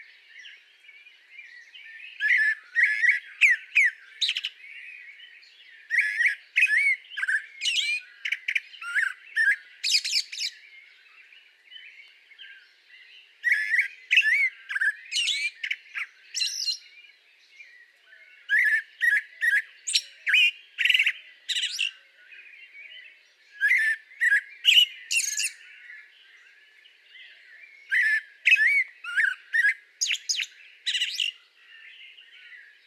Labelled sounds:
Rufous-backed Thrush (Turdus rufopalliatus)